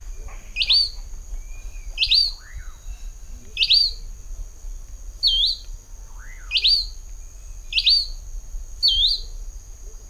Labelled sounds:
Amazonian Scrub Flycatcher (Sublegatus obscurior)
- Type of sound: dawn song
- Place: Zancudococha, Orellana, Ecuador
- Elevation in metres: 200
- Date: 2013-06-27 06:00